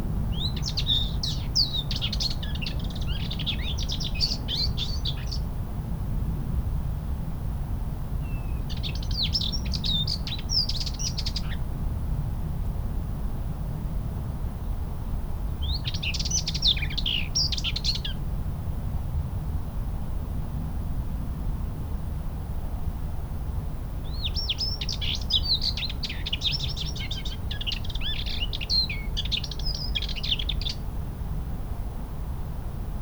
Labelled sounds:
Eastern Subalpine Warbler (Curruca cantillans)
- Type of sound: song